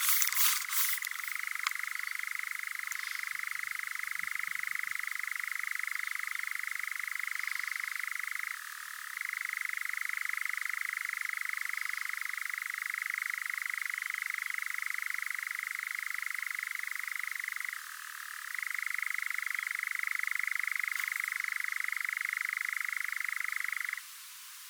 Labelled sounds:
European Nightjar (Caprimulgus europaeus)
- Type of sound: song